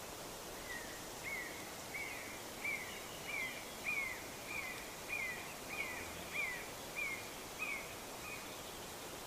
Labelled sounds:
Common Buzzard (Buteo buteo)
- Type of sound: call
- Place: Tréméven, Côtes-d'Armor, Bretagne, France
- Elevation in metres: 60
- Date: 2021-05-24 22:00